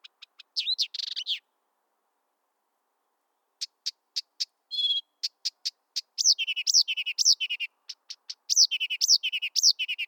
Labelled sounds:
Blyth's Reed Warbler (Acrocephalus dumetorum)
- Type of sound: song